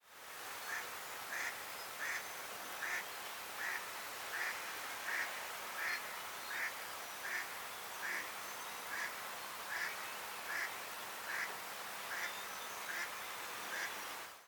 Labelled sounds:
Mallard (Anas platyrhynchos)
- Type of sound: call
- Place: Genova, Città Metropolitana di Genova, Liguria, Italy
- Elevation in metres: 10
- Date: 2021-02-21 06:02